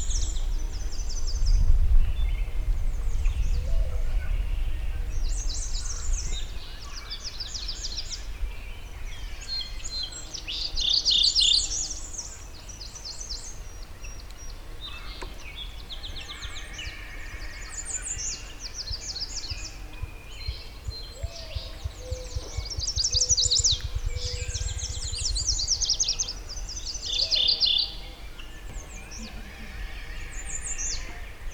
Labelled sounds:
Mourning Warbler (Geothlypis philadelphia)
- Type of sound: song